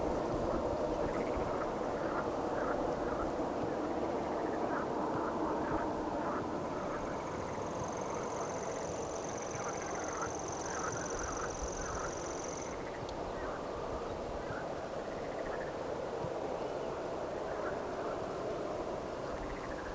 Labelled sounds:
Common Grasshopper Warbler (Locustella naevia)
- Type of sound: song